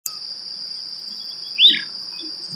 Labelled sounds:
Small-headed Elaenia (Elaenia sordida)
- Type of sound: song
- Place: Vila residencial usina GPS Copel, Antonina, Paraná, Brazil
- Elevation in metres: 130
- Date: 2017-11-08 07:26